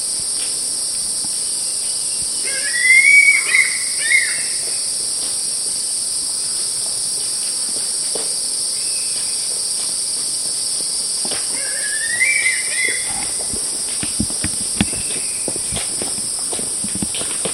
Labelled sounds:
Crested Serpent Eagle (Spilornis cheela)
- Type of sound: call, song
- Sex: female, male
- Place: Gede Pangrango National Park, West Java Province, Java, Indonesia
- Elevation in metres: 1700
- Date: 2015-05-10 09:00
- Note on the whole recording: Two birds calling in flight. Another bird perched, quite close, but inside of the canopy